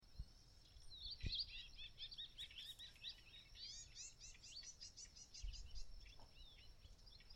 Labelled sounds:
Masked Gnatcatcher (Polioptila dumicola)
- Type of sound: song
- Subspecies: dumicola
- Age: adult
- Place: Colón, Departamento Colón, Entre Ríos, Argentina
- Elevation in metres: 10
- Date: 2020-03-23 19:00